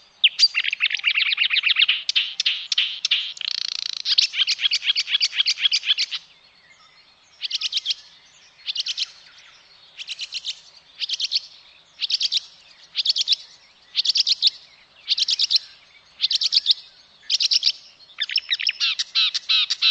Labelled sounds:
Marsh Warbler (Acrocephalus palustris)
- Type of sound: song